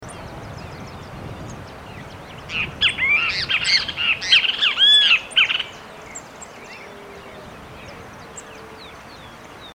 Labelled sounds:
Great Kiskadee (Pitangus sulphuratus)
- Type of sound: song
- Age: adult
- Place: Barra do Quaraí, Rio Grande do Sul, Brazil
- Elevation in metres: 50
- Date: 2019-11-25 07:00